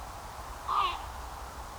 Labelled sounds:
Eurasian Bittern (Botaurus stellaris)
- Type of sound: nocturnal flight call
- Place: Hov, Uppsala, Uppsala län, Sweden
- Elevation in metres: 30
- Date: 2024-03-02 20:02